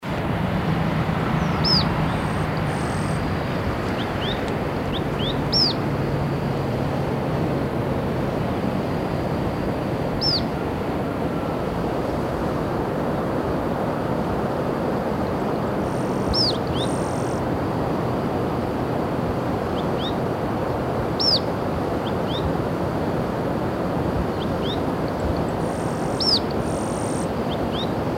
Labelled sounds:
Coopmans's Elaenia (Elaenia brachyptera)
- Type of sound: call
- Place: Napo: Río Quijos at El Salado oil pumping station, Ecuador
- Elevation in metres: 1277
- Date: 2012-08-16 05:45
- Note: In Tessaria scrub on temporary river island